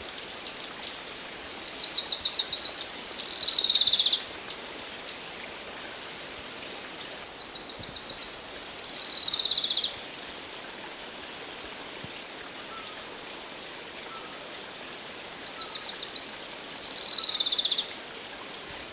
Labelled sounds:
Pale-legged Warbler (Myiothlypis signata)